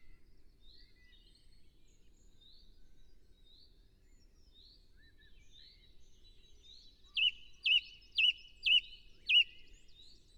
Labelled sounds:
Song Thrush (Turdus philomelos)
- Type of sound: song